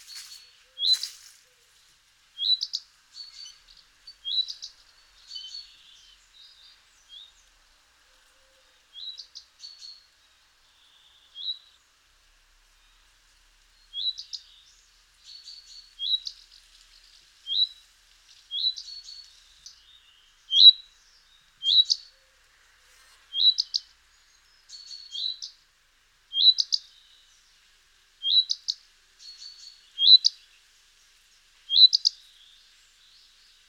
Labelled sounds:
Common Redstart (Phoenicurus phoenicurus)
- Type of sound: alarm call